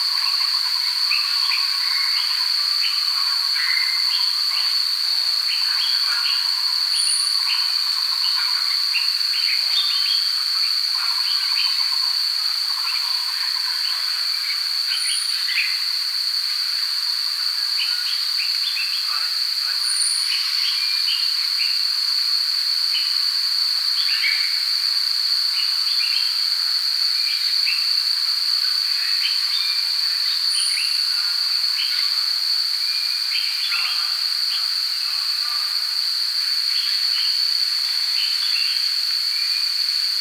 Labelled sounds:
Chestnut Bulbul (Hemixos castanonotus)
- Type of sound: song